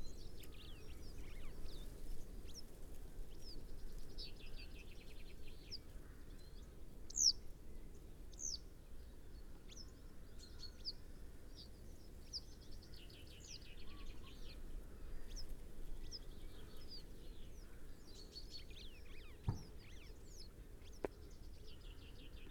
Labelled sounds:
Western Yellow Wagtail (Motacilla flava)